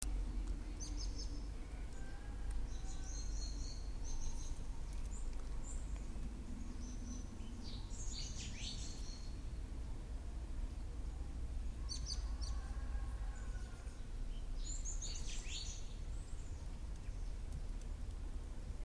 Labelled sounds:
Chiguanco Thrush (Turdus chiguanco)
- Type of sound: call
- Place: Urubamba, Cuzco, Peru
- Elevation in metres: 2885